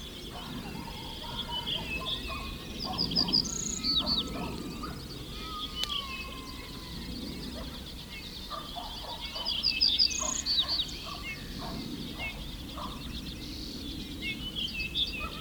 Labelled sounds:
Redwing (Turdus iliacus)
- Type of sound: song